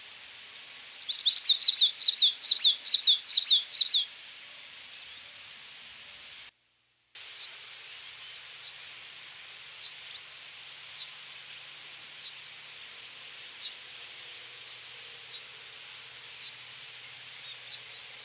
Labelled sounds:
Stripe-tailed Yellow Finch (Sicalis citrina)